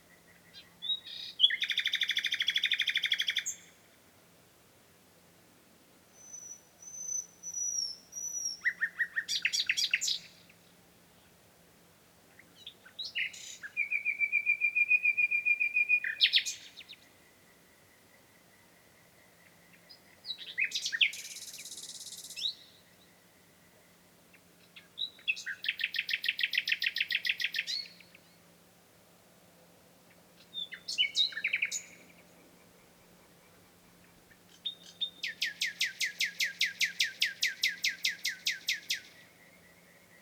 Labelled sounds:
Common Nightingale (Luscinia megarhynchos)
- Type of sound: song